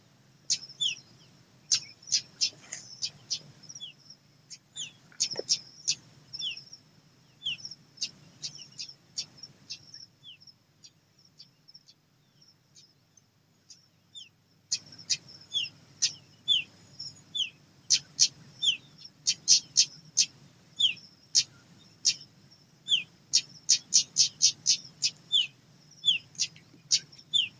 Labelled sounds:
Pied Bush Chat (Saxicola caprata)
- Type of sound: call
- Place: Margalla Hills National Park, Islamabad District, Islamabad Capital Territory, Pakistan
- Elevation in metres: 1100
- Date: 2013-07-22 07:00